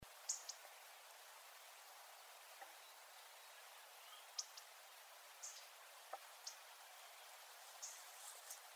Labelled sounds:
Indigo Bunting (Passerina cyanea)
- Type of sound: call
- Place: Raven Run, Fayette County, Kentucky, United States
- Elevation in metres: 280
- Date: 2015-05-22 09:00